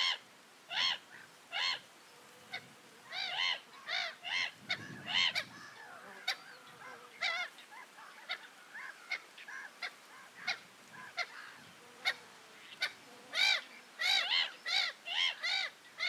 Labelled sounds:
Black-headed Gull (Chroicocephalus ridibundus)